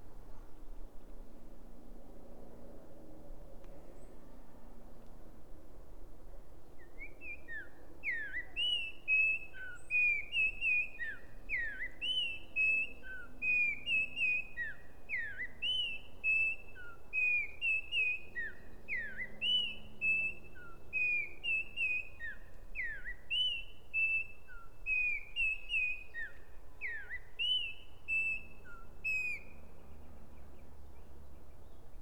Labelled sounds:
Yellow-backed Oriole (Icterus chrysater)
- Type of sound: song